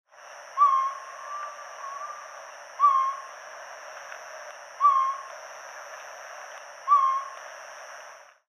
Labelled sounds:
White-throated Antpitta (Grallaria albigula)
- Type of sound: call
- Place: Calilegua NP, Jujuy, Argentina
- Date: 2013-10-19 18:00